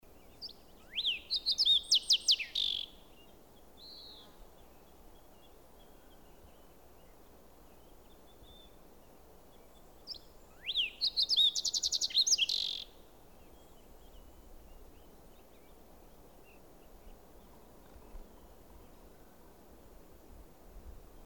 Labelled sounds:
Thick-billed Fox Sparrow (Passerella megarhyncha)
- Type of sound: song
- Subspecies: stephensi
- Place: Bluff Lake, San Bernardino Mountains, San Bernardino, California, United States
- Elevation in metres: 2200
- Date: 1997-05-20